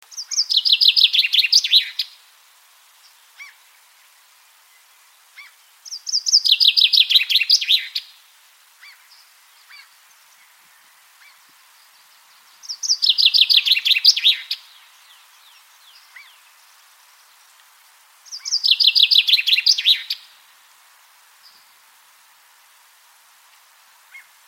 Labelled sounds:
Common Chaffinch (Fringilla coelebs)
- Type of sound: song
- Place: Eestinkylä, Kirkkonummi, Uusimaa, Finland
- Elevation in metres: 20
- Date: 2015-05-16 10:43